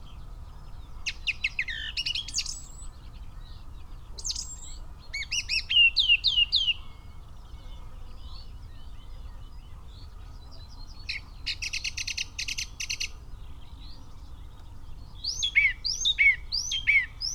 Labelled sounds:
Song Thrush (Turdus philomelos)
- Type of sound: song